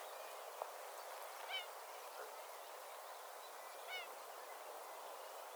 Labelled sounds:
Black-winged Stilt (Himantopus himantopus)
- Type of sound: call
- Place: Etang du Curnic, Guissény, France
- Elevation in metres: 0
- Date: 2023-04-30 16:00
- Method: in the hand